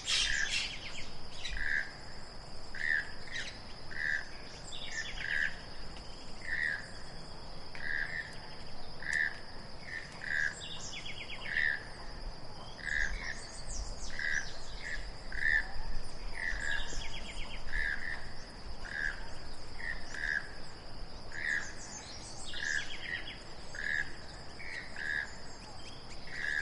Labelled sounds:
Choco Toucan (Ramphastos brevis)
- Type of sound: song